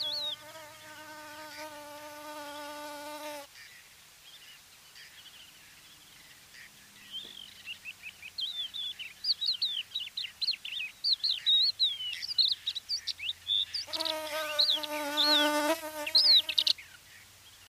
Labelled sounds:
Crested Lark (Galerida cristata)